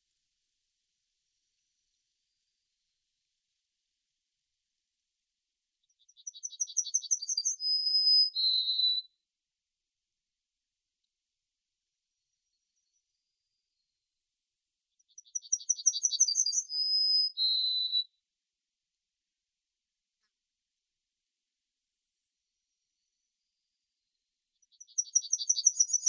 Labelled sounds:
Yellowhammer (Emberiza citrinella)
- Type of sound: song